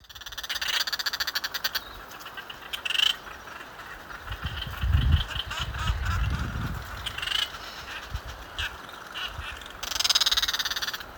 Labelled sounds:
Black Noddy (Anous minutus)
- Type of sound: call
- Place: Coral Sea, Gladstone Regional, Queensland, Australia
- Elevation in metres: 10
- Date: 2023-11-09 17:30